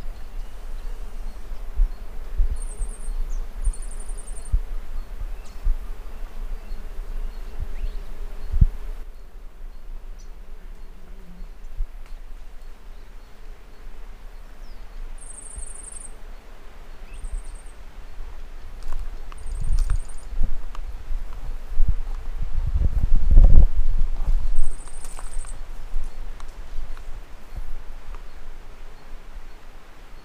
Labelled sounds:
Yellow-faced Grassquit (Tiaris olivaceus)
- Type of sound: song